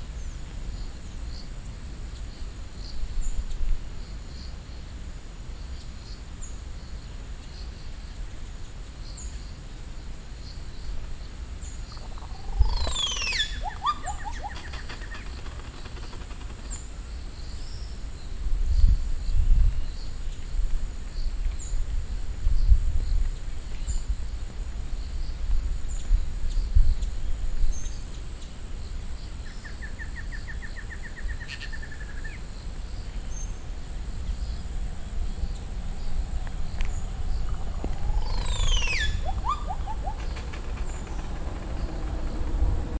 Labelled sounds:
Crested Oropendola (Psarocolius decumanus)
- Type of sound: song